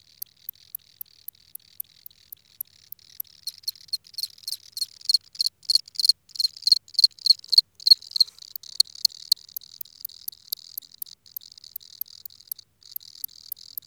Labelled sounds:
Field Cricket (Gryllus campestris)
- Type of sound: courtship song